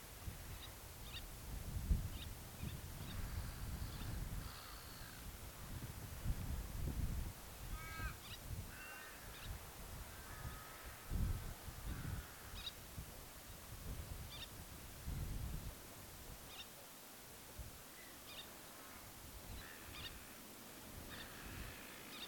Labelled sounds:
Fairy Tern (Sternula nereis)
- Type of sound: call
- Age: adult
- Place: Rottnest Island, City of Cockburn, Western Australia, Australia
- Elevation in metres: 0
- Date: 2024-01-22 06:45
- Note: A bird calling in flight over the sea near the lighthouse